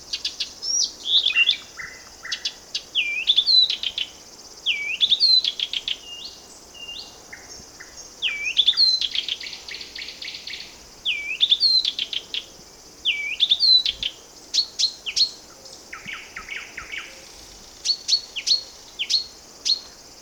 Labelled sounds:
Blyth's Reed Warbler (Acrocephalus dumetorum)
- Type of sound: song